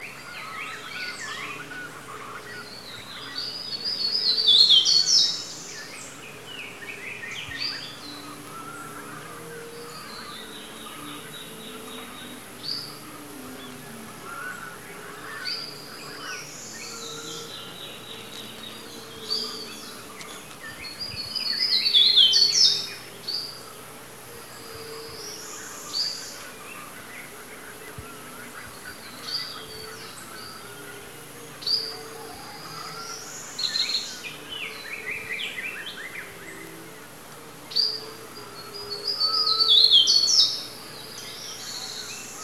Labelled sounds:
Fan-tailed Warbler (Basileuterus lachrymosus)
- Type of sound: song
- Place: Gomez Farias area, Tamaulipas, Mexico
- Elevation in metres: 100
- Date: 2000-06-05 08:00
- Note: ID certainty 100%. (Archiv. tape 104 side A track 20 seq. A)